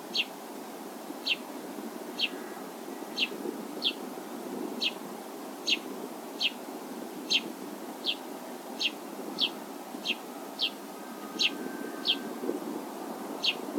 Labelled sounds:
Eurasian Tree Sparrow (Passer montanus)